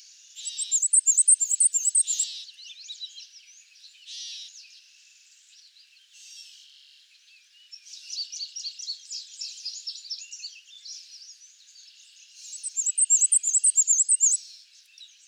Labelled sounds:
Black-and-white Warbler (Mniotilta varia)
- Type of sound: song
- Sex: male
- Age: adult
- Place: Tawas Point State Park (near East Tawas), Iosco County, Michigan, United States
- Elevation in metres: 180
- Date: 2023-05-19 08:24
- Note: two songs from a migrant